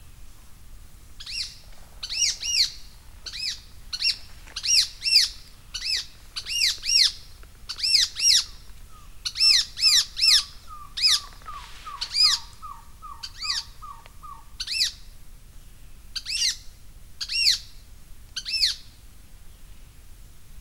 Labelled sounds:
White-collared Foliage-gleaner (Anabazenops fuscus)
- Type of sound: call
- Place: Intervales National Park, Sao Paulo, Brazil
- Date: 2004-08-04 16:30
- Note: ID certainty 100%. (Archiv. tape 330 side A track 14 seq. B)